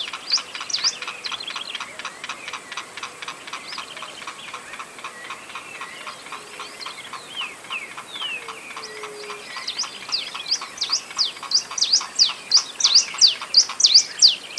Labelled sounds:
Black-and-rufous Warbling Finch (Poospiza nigrorufa)
- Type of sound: song